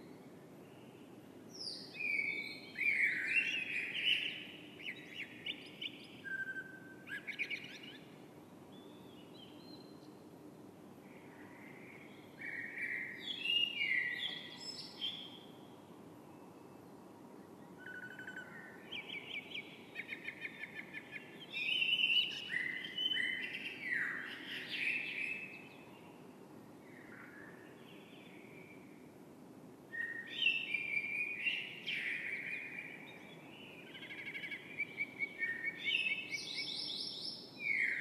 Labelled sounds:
Chinese Blackbird (Turdus mandarinus)